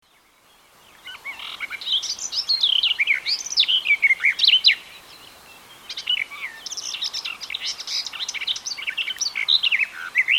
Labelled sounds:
Garden Warbler (Sylvia borin)
- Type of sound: song
- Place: Martinjak, Cerknica, Slovenia
- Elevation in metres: 550
- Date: 2020-06-07 07:30